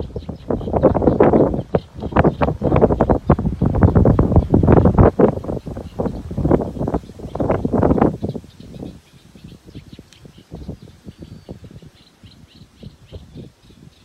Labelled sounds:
Eurasian Reed Warbler (Acrocephalus scirpaceus)
- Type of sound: song